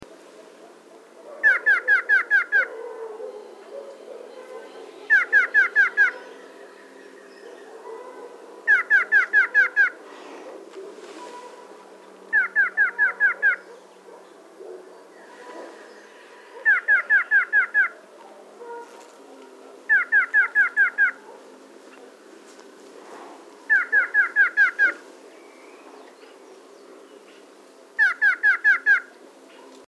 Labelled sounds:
Variable Antshrike (Thamnophilus caerulescens)
- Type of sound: song
- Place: Pedra de Baú, Campos do Jordao, SP, Brazil
- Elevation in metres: 1600
- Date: 2010-08-25 06:23
- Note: Another bird, not seen